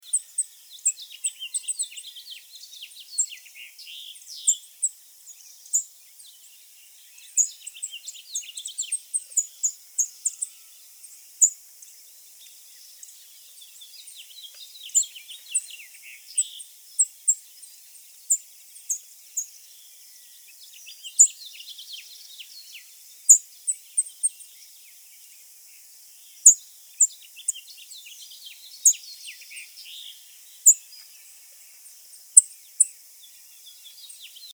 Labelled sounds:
Chipping Sparrow (Spizella passerina)
- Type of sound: song
- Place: Bajío Largo, Durango, Mexico
- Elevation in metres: 2300
- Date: 2015-04-13 07:20
- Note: Quiet, high pitched calls